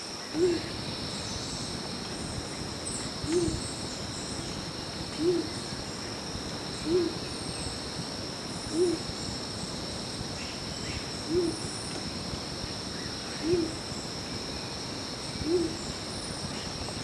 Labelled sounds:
Black-chinned Fruit Dove (Ptilinopus leclancheri)
- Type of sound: song
- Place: Davao City, Davao del Sur, Davao Region, Philippines
- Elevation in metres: 1200
- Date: 1985-03-22 13:00
- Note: One high up in trees, on slopes of Mount Talomo